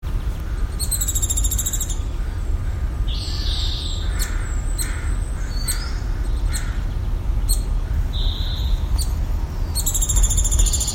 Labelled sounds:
Downy Woodpecker (Dryobates pubescens)
- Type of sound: begging call, hatchling or nestling
- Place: NE 65th St & Radford Dr NE (near Seattle), King County, Washington, United States
- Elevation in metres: 30
- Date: 2020-05-30 07:26